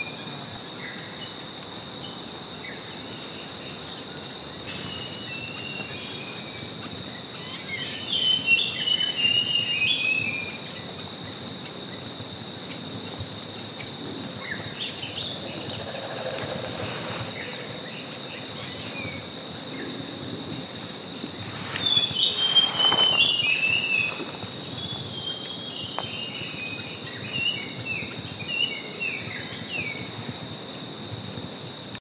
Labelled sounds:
Streak-breasted Fantail (Rhipidura dedemi)
- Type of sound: song